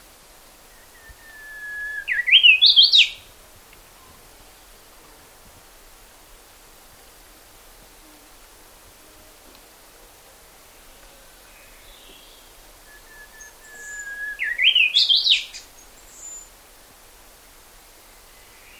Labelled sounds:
Philippine Bush Warbler (Horornis seebohmi)
- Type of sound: song
- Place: Mount Polis, Luzon, Philippines
- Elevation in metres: 2000
- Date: 2016-02-16 09:00